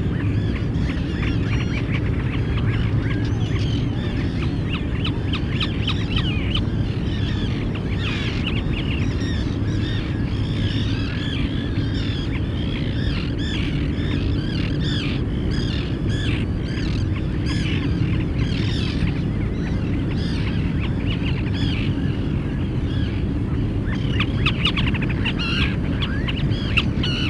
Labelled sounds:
Semipalmated Plover (Charadrius semipalmatus)
- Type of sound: call